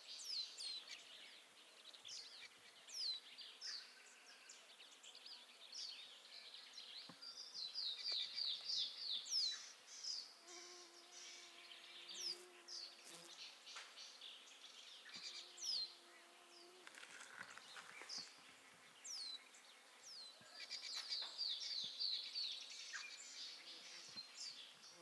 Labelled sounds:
Lesser Goldfinch (Spinus psaltria)